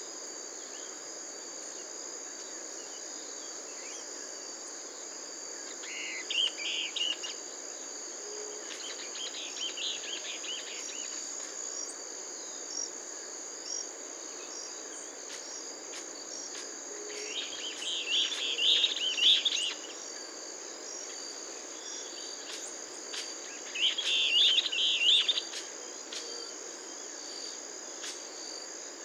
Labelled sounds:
Yellow-bellied Elaenia (Elaenia flavogaster)
- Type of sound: call